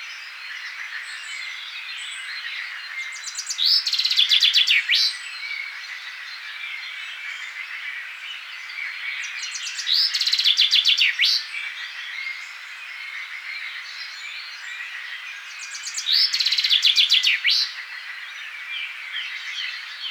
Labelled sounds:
Common Chaffinch (Fringilla coelebs)
- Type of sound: song